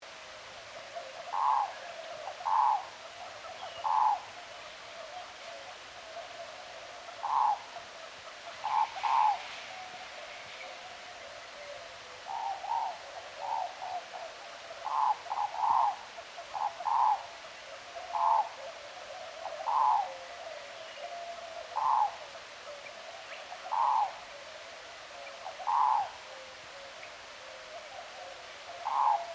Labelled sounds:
Inca Dove (Columbina inca)
- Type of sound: call
- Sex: male
- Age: adult
- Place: Cibola Valley Conservation Area, La Paz County, Arizona, United States
- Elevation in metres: 80
- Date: 2020-05-25 06:00
- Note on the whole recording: About 5m away in cottonwood plantation with mixed shrub understory. Apparent aggression/courtship call